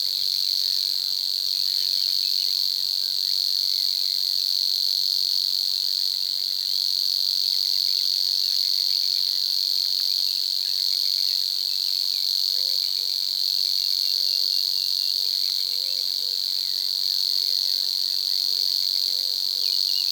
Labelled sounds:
Savi's Warbler (Locustella luscinioides)